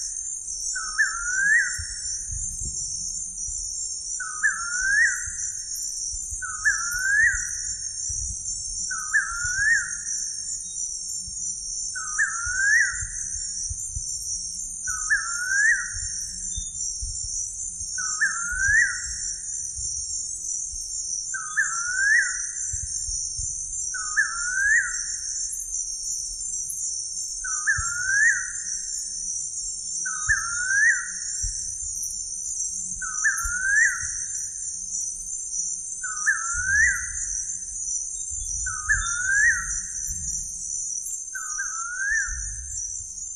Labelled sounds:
Silky-tailed Nightjar (Antrostomus sericocaudatus)
- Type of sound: song